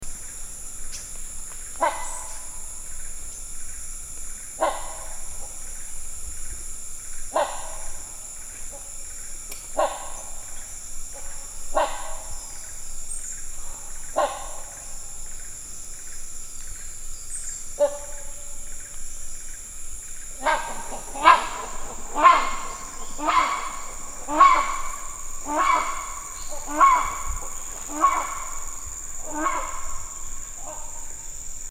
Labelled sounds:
Rhinoceros Hornbill (Buceros rhinoceros)
- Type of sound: call, flight call
- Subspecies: rhinoceros
- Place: Johor, Panti Forest Reserve, Bunker Trail, cKm5, Malaysia
- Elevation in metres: 50
- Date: 2012-12-01 09:40
- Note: Calling first perched, then in flight